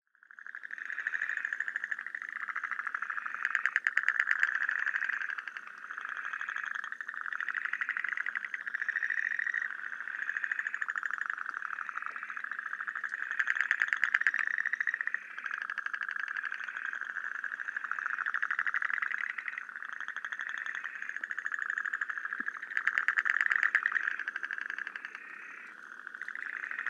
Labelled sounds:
Painted Burrowing Frog (Neobatrachus sudelli)
- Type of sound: advertisement call
- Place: Tibooburra, New South Wales, Australia
- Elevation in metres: 190
- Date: 2016-09-05 20:00